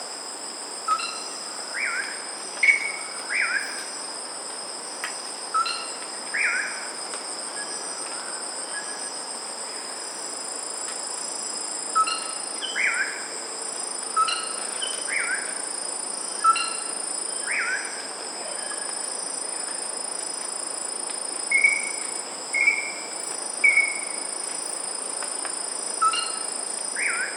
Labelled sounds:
Greater Racket-tailed Drongo (Dicrurus paradiseus)
- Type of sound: song
- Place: Central Catchment Nature Reserve, Singapore
- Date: 2020-01-28 06:47